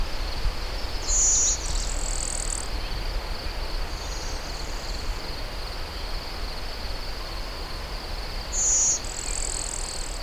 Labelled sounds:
Blue-winged Warbler (Vermivora cyanoptera)
- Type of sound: call, song
- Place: Michigan, Petersburg SGA, United States
- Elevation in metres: 250
- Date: 2008-05-22
- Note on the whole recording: Gun shots in background